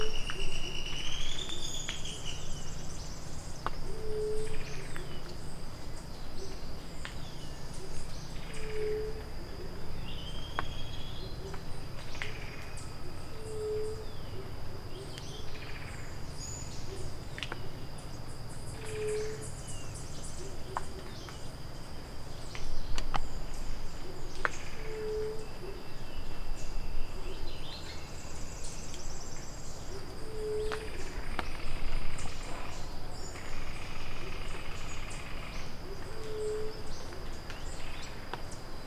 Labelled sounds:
Pallid Dove (Leptotila pallida)
- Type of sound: song
- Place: Vía a las Cascadas, Mindo, Pichincha, Ecuador
- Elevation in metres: 1300
- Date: 2023-11-18 07:22